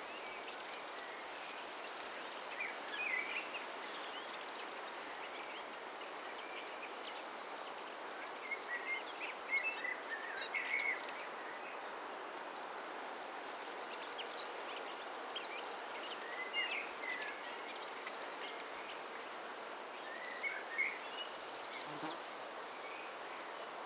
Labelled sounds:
European Robin (Erithacus rubecula)
- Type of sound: alarm call